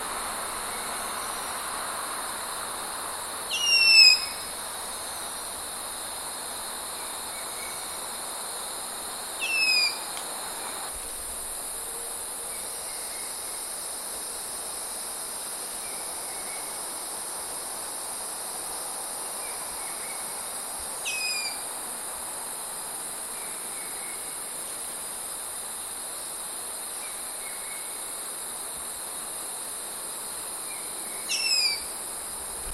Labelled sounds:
Black-and-crimson Oriole (Oriolus cruentus)
- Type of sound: call
- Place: Rafflesia Information Centre, Crocker Range, Sabah, Borneo, Malaysia
- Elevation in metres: 1400
- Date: 2013-08-15 09:30